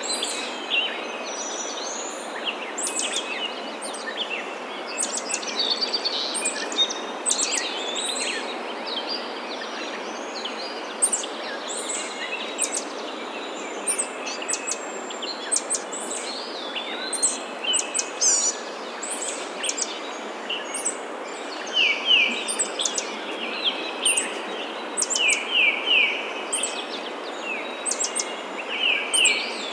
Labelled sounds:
Blue-grey Gnatcatcher (Polioptila caerulea)